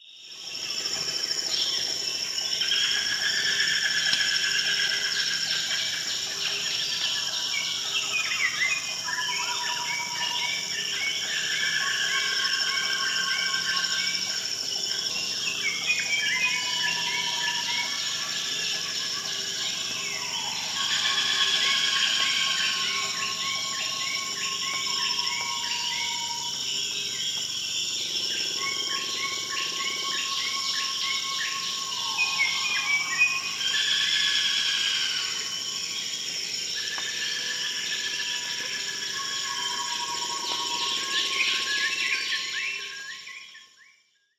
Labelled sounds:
Olive-backed Woodpecker (Gecinulus rafflesii)
- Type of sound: song
- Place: Lambir Hills National Park, Sarawak, Malaysia
- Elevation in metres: 170
- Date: 2015-07-25 07:00
- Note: Two song types in this cut